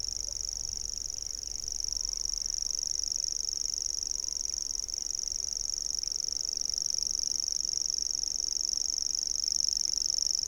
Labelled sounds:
Common Grasshopper Warbler (Locustella naevia)
- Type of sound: song